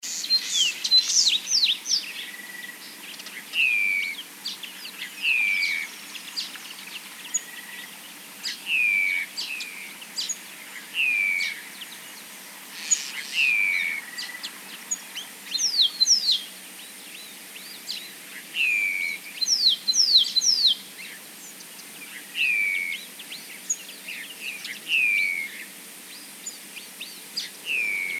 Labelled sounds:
Golden-breasted Bunting (Emberiza flaviventris)
- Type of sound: call, song
- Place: Bushwillow Estate, Vaalkop Dam Nature Reserve, near Beestekraal, North West, South Africa
- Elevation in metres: 1000
- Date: 2016-12-24 10:00
- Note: Some song elements, interspersed with the mellow descending call typical of this species. A swimming pool pump is unfortunately humming in the background